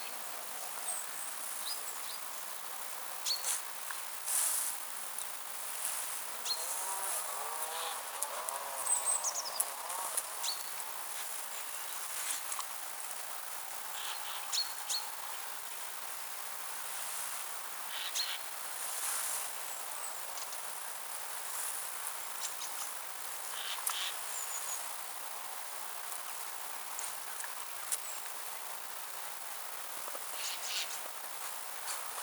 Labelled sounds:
Common Chaffinch (Fringilla coelebs)
- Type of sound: call